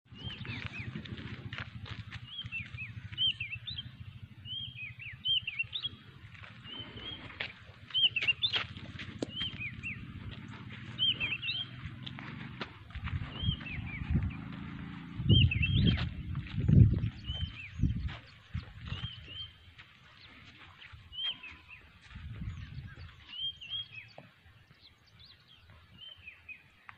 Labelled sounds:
White-browed Scrub Robin (Cercotrichas leucophrys)
- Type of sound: song
- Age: adult
- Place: Mandegee farm, oloitoktok, Kenya
- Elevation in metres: 1500
- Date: 2020-12-25 12:35